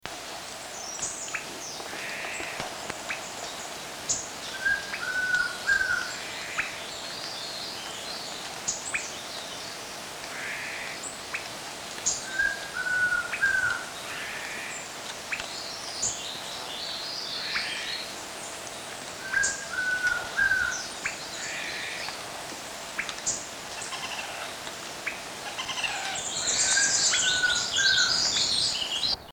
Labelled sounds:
Chestnut-crowned Antpitta (Grallaria ruficapilla)
- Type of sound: song
- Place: Celica Mountains, 5 km from Celica, Ecuador
- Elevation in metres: 1920
- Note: Previously published on AVoCet as AV10246. Certainty: 100%. ID determined by: post-hoc; distinctive. GPS: estimate from Google Earth